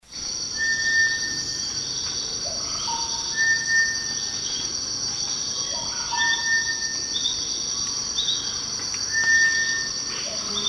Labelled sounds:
Cinereous Tinamou (Crypturellus cinereus)
- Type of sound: song
- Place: Reserva Extrativista Alto Juruá. Pedra Pintada, Brazil
- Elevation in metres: 240
- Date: 1999-09-13 07:10